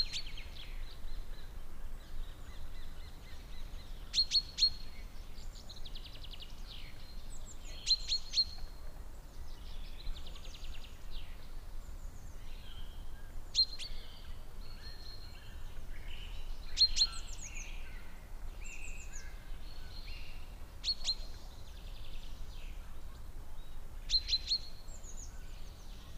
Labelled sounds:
Common Chaffinch (Fringilla coelebs)
- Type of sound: call